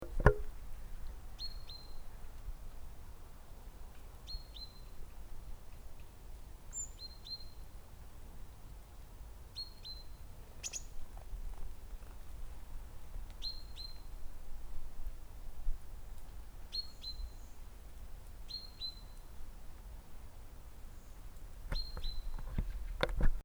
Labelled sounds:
Great Tit (Parus major)
- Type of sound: call, flight call
- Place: Rutland, England, United Kingdom
- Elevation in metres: 160
- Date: 2019-11-30 10:30
- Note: Calls from bird in hedge and along edge of wood